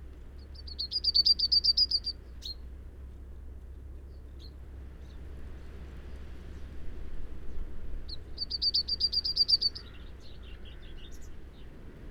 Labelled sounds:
Yellowhammer (Emberiza citrinella)
- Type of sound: song